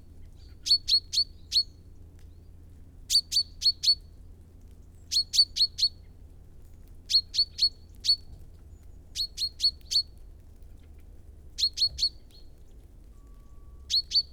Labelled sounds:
Common Chaffinch (Fringilla coelebs)
- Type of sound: call